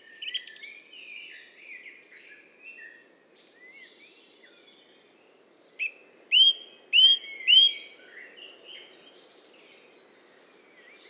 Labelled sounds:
Song Thrush (Turdus philomelos)
- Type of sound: song